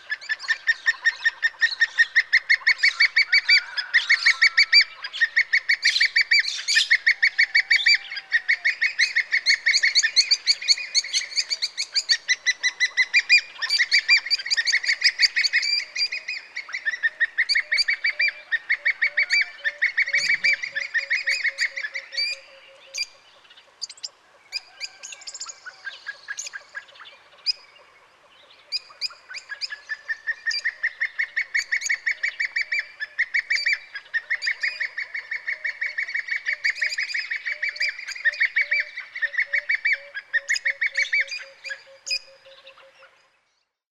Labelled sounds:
Bradfield's Hornbill (Lophoceros bradfieldi)